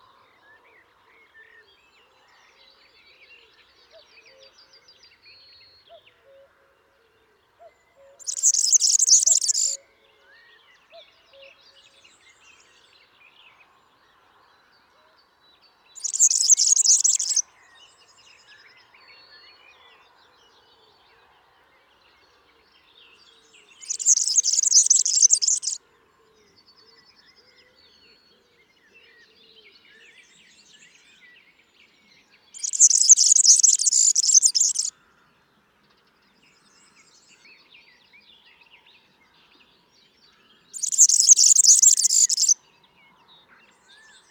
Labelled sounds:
European Serin (Serinus serinus)
- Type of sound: song